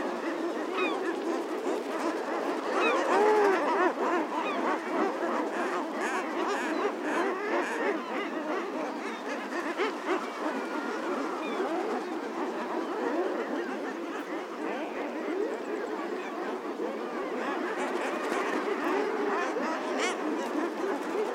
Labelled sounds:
Common Murre (Uria aalge)
- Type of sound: call